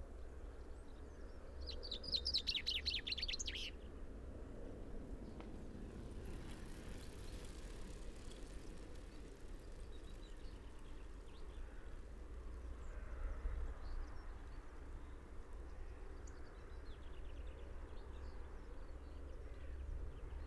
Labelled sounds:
Common Chaffinch (Fringilla coelebs)
- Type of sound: song